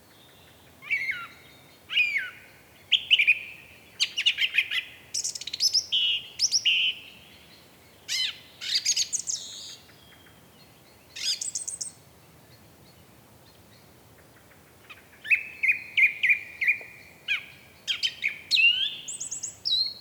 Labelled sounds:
Song Thrush (Turdus philomelos)
- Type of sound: song